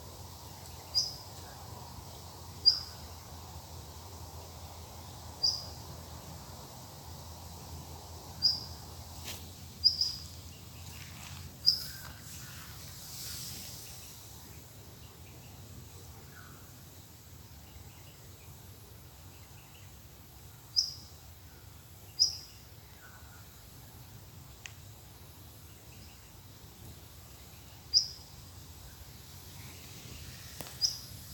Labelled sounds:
White-throated Honeyeater (Melithreptus albogularis)
- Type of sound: call
- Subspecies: inopinatus
- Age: adult, nestling
- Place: Chermside Hills Reserve (near Chermside West), Brisbane City, Queensland, Australia
- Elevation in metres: 40
- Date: 2020-10-11 09:05